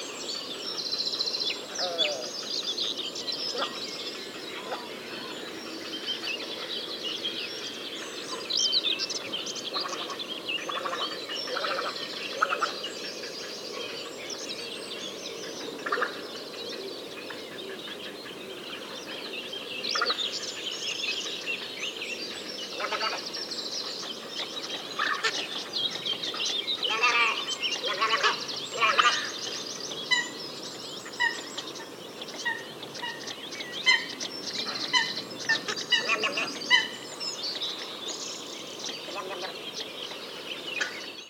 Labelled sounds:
Little Egret (Egretta garzetta)